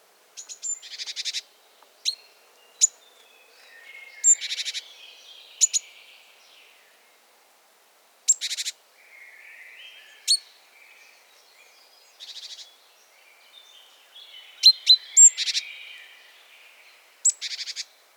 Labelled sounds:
Great Tit (Parus major)
- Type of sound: alarm call, call
- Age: adult
- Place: Oberhavel (near Stechlin), Brandenburg, Germany
- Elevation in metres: 70
- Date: 2021-05-24 15:30
- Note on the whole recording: I stood about 5m in front of the nesting box and the adult bird was calling behind me; Tascam DR-100 MKiii + 40cm parabola; wav: 48kHz 24bit; ~ 3min; mp3: 320kBps; HP 1000Hz 12dB; 50s